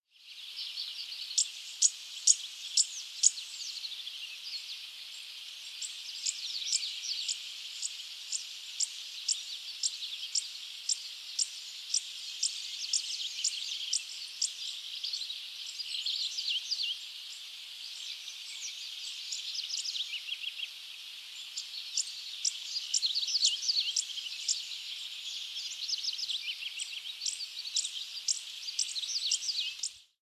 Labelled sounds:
Sparkling Violetear (Colibri coruscans)
- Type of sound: song
- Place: San Marcos area, Cajamarca, Peru
- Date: 2008-01-10 07:15
- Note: ID certainty 100%. (Archiv. tape 528 side A track 82 seq. A)